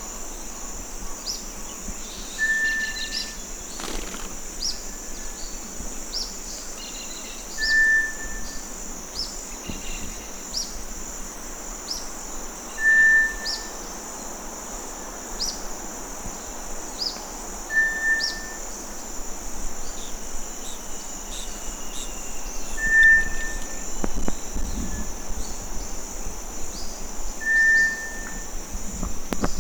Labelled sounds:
Cinereous Tinamou (Crypturellus cinereus)
- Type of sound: song